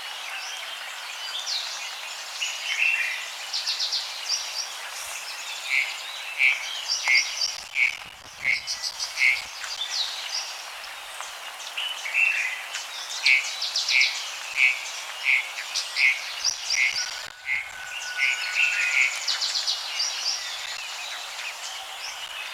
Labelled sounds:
Chinspot Batis (Batis molitor)
- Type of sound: call